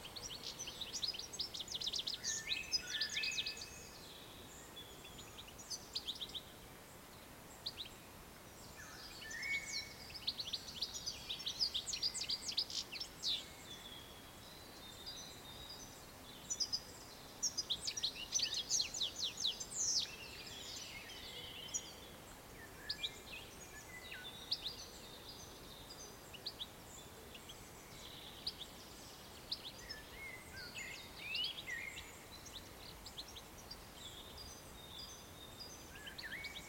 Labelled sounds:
European Goldfinch (Carduelis carduelis)
- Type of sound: song